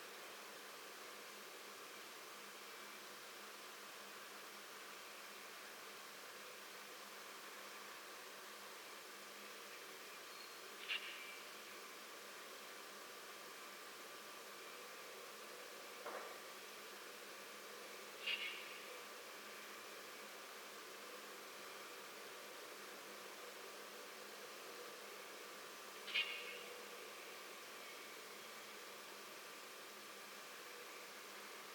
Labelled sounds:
Purple Heron (Ardea purpurea)
- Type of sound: nocturnal flight call